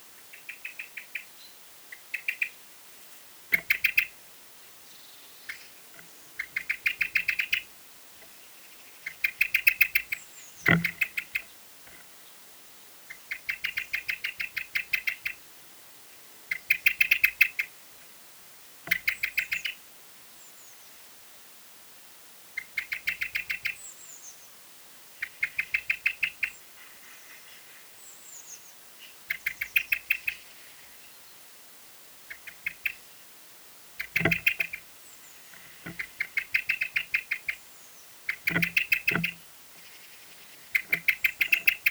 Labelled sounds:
Common Blackbird (Turdus merula)